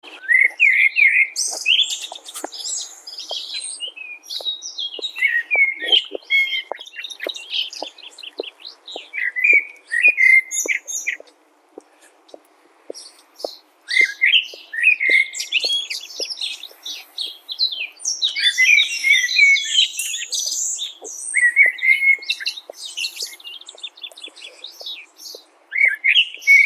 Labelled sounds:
Common Blackbird (Turdus merula)
- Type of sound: song
- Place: Bobingen / Schwettinger -in Bayern, Germany
- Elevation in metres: 516
- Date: 2018-05-09
- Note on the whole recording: in village-habitat in a residential area (near my home Kursana). this area is with well lay out gardens, ways ...and at all beautyfull nature. place: (( KUSAvillagEhoMeWALK-001-A )) . day/time: >Wednesday09.05.2019-- ? a clock.MEZ ( [ birWALK!!-maJUs-2018 ]) . all birds this little walk-tour now... hear here . all little walk-tours... month: 05 year: 2018 hear here